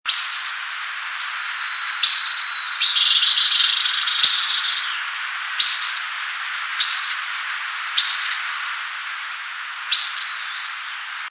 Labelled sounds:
Grey-throated Babbler (Stachyris nigriceps)
- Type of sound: alarm call
- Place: Tambunan, Bahagian Pedalaman, Sabah, Malaysia
- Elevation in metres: 1700
- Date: 2015-07-02 08:30
- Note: Same birds as XC289843 & XC289846